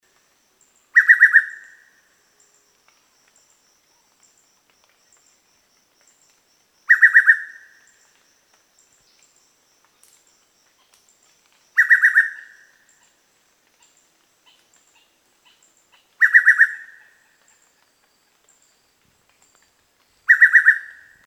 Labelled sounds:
White-crowned Cuckoo (Cacomantis leucolophus)
- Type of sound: song
- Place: Varirata National Park, National Capital District, Papua New Guinea
- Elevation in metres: 780
- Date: 2008-09-24